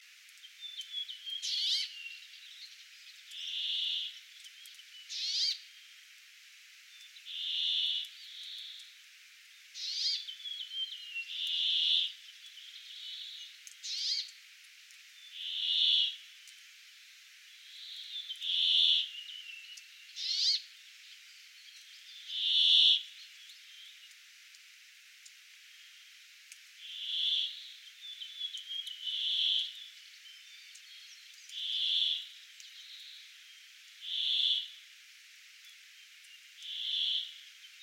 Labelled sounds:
Brambling (Fringilla montifringilla)
- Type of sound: call, song
- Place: Anjavasshytta, Målselv, Troms, Norway
- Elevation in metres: 320
- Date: 2016-06-21 03:30
- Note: Pine forest, Zoom H5 and Telinga stereo in small parabola